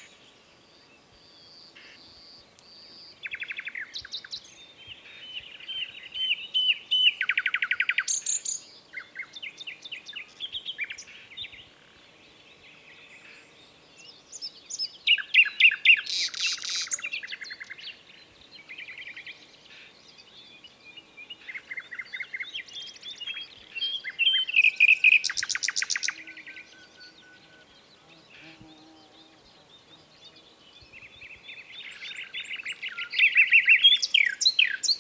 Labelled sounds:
Common Nightingale (Luscinia megarhynchos)
- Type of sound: song